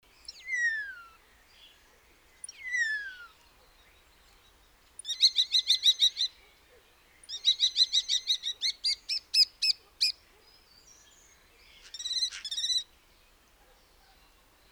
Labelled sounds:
Common Starling (Sturnus vulgaris)
- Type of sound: song
- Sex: male
- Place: Warszawa (near Warsaw), Warszawa, Masovian Voivodeship, Poland
- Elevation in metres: 80
- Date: 2013-04-17 18:00